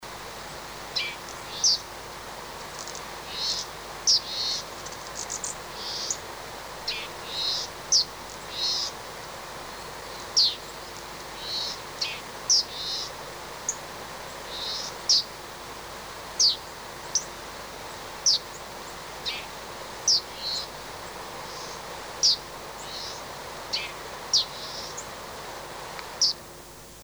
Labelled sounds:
Southern Yellowthroat (Geothlypis velata)
- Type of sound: call, calls of a pair
- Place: Jujuy: Termas de Reyes, 17 km W Jujuy, Argentina
- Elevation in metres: 1850
- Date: 1984-01-28